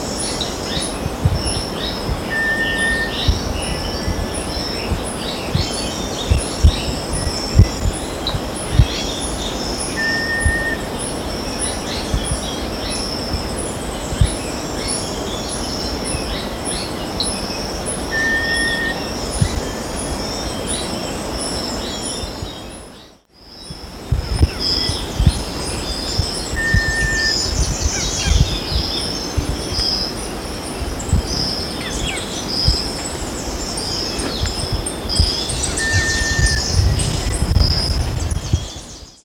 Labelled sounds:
Black Solitaire (Entomodestes coracinus)
- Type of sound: song